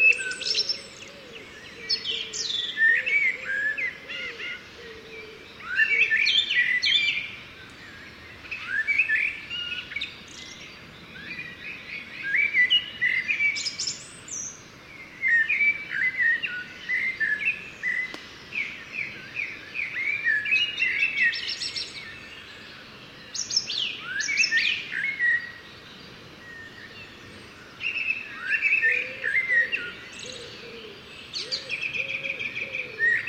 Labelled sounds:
Common Blackbird (Turdus merula)
- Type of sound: song